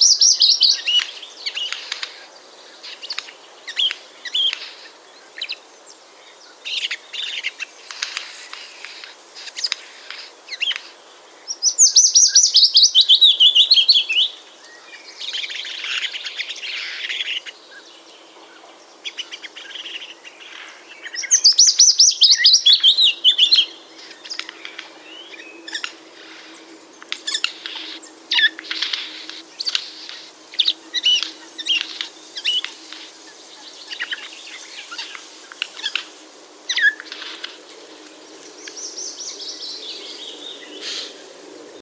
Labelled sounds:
Eurasian Jay (Garrulus glandarius)
- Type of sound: song